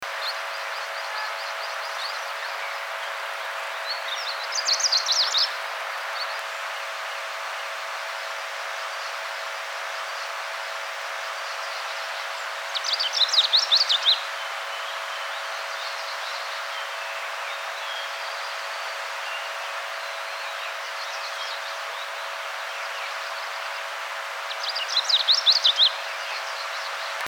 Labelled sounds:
Long-tailed Rosefinch (Carpodacus sibiricus)
- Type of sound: song
- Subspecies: henrici
- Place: Garze, Sichuan, China
- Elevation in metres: 1900
- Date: 2013-05-31 10:00